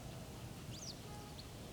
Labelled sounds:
Western Yellow Wagtail (Motacilla flava)
- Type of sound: flight call
- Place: Leucate, Aude, Languedoc-Roussillon, France
- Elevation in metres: 40
- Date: 2018-02-18 08:00